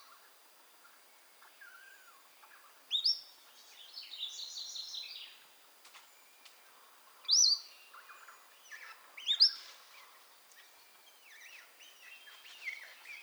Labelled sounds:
Cordilleran Flycatcher (Empidonax occidentalis)
- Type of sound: song